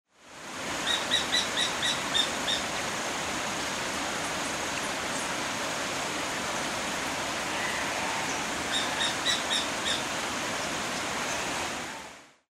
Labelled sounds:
Black-billed Treehunter (Thripadectes melanorhynchus)
- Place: Filo del Hambre, Trampolín de las Aves. Mocoa, Putumayo, Colombia
- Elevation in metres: 2200
- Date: 2021-12-17 11:30